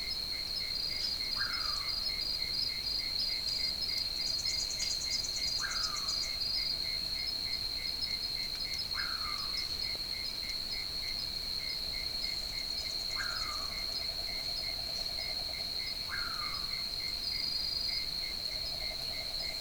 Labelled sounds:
Ocellated Poorwill (Nyctiphrynus ocellatus)
- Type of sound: song